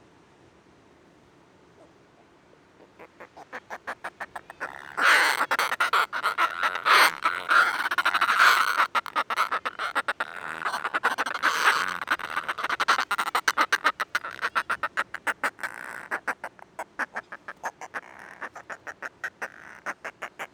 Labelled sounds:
Northern Fulmar (Fulmarus glacialis)
- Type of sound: call